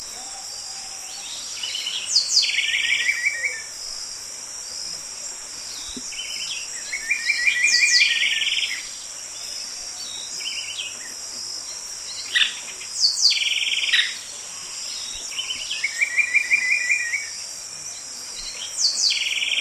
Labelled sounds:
Bright-rumped Attila (Attila spadiceus)
- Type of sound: call
- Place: Roura, Beauséjour, French Guiana
- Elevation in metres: 110
- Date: 2018-05-21 09:00